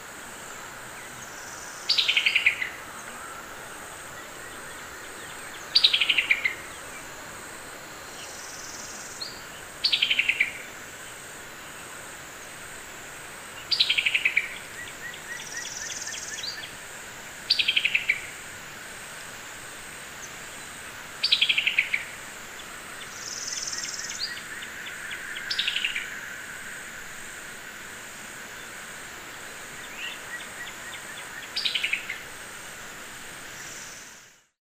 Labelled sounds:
Summer Tanager (Piranga rubra)
- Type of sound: call